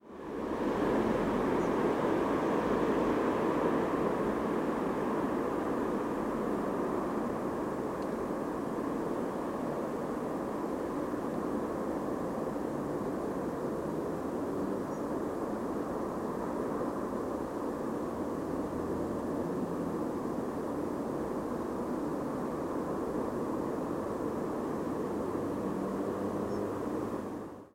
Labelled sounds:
European Robin (Erithacus rubecula)
- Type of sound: flight call
- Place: Chesterton, Cambridge, United Kingdom
- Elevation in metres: 10
- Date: 2018-09-13 00:18
- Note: Three nocturnal flight calls, at 0:1.4, 0:14.7 and 0:26.4